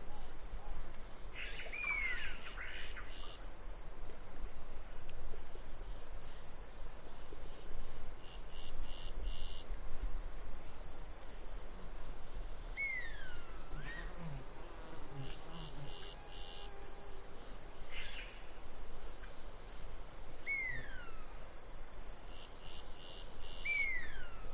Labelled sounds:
Dusky-tailed Flatbill (Ramphotrigon fuscicauda)
- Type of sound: call